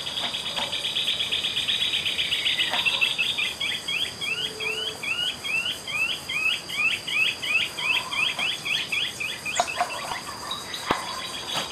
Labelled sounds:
Planalto Woodcreeper (Dendrocolaptes platyrostris)
- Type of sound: song